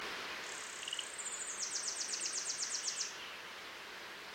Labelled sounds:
Sichuan Leaf Warbler (Phylloscopus forresti)
- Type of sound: song
- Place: Aba Zangzuqiangzuzizhizhou, Sichuan Sheng, China
- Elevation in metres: 3100
- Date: 2016-06-09